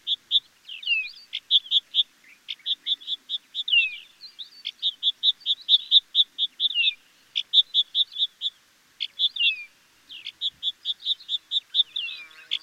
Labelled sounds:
Rosy-throated Longclaw (Macronyx ameliae)
- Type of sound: call